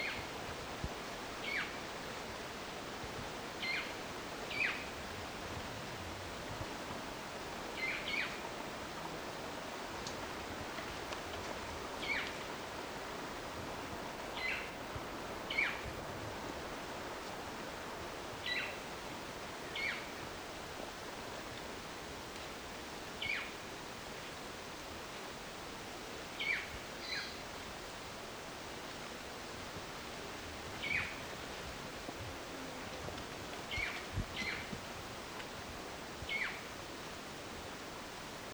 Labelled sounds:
Ivory-billed Woodcreeper (Xiphorhynchus flavigaster)
- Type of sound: call